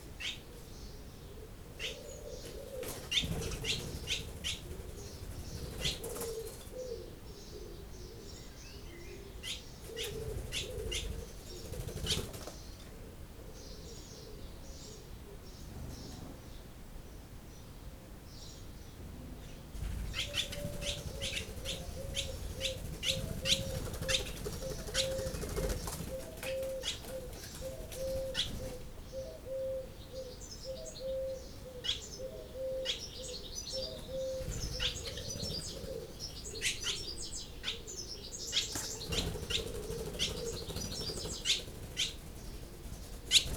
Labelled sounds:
Barn Swallow (Hirundo rustica)
- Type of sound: call